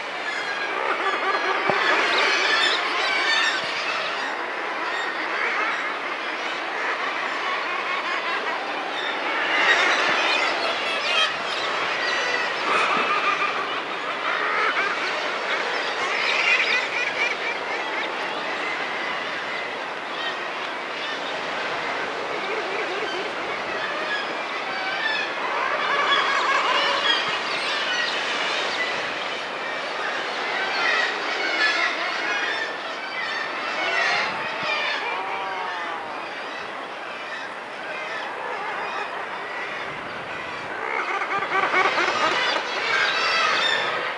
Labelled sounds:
Thick-billed Murre (Uria lomvia)
- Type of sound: alarm call, call, song
- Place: Westfjords Region, Iceland
- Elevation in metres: 140
- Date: 2018-07-19 22:00